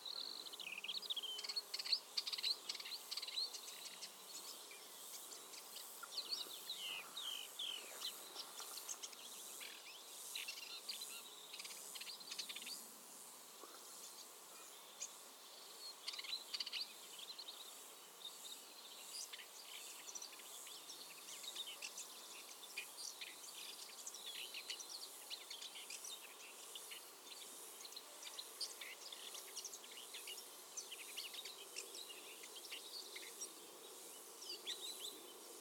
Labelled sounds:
Red-backed Shrike (Lanius collurio)